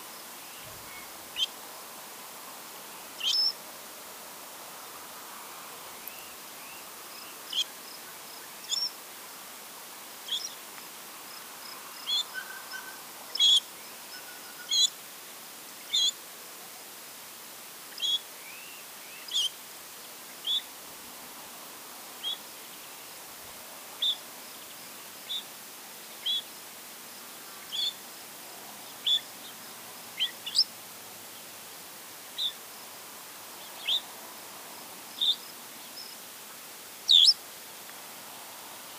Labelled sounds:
Iberian Grey Shrike (Lanius meridionalis)
- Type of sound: call
- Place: Tramelo (X), Aljezur, Faro, Portugal
- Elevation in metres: 100
- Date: 2020-10-08 19:30
- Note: High-pass 1500hz Noise-reduction -5db Normalized -6db